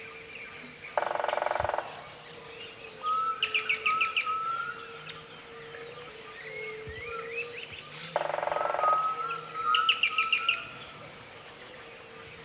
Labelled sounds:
Pale-crested Woodpecker (Celeus lugubris)
- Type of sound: ID certainty 100%. (Archiv. tape 378 side B track 17 seq. A)